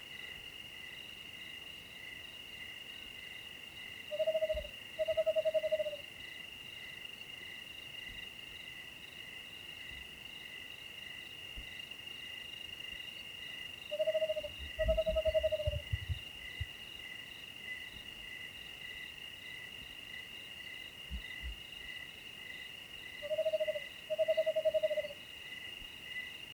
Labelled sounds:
Western Screech Owl (Megascops kennicottii)